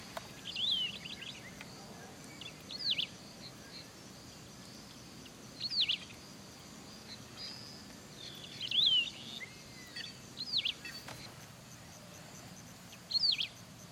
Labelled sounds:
Wedge-tailed Grass Finch (Emberizoides herbicola)
- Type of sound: song
- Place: Porto Franco, Maranhão Ecopousada Brasil, Brazil
- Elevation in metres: 280
- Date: 2022-12-01 13:04